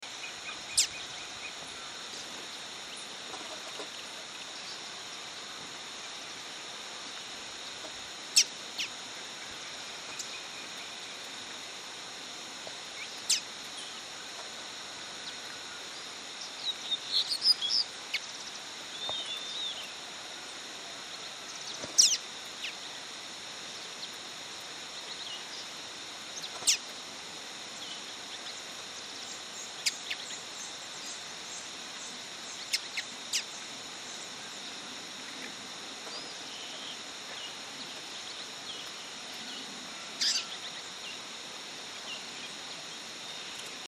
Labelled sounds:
Dubois's Seedeater (Sporophila ardesiaca)
- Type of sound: call, song
- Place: Viçosa, Minas Gerais, Brazil
- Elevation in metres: 800
- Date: 2012-07-15 07:00